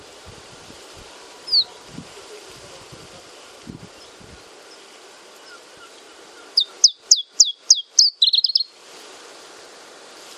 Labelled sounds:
Iberian Chiffchaff (Phylloscopus ibericus)
- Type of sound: call, song
- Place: Arrondissement de Lannion (near Ploumilliau), Côtes-d'Armor, Brittany, France
- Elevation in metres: 110
- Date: 2023-04-08 09:00